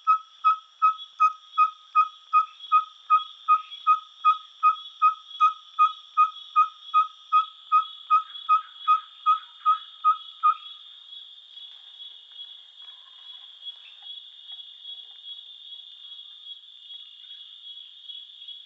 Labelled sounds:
Ferruginous Pygmy Owl (Glaucidium brasilianum)
- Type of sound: song